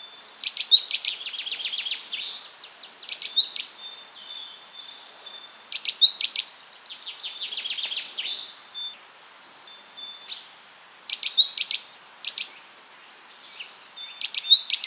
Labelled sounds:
Great Tit (Parus major)